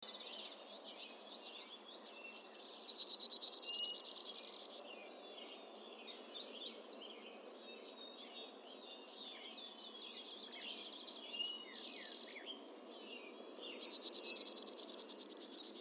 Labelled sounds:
Prairie Warbler (Setophaga discolor)
- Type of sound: song
- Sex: male
- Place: Campton Forest Preserve, Kane County, Illinois, United States
- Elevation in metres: 260
- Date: 2019-06-06 05:09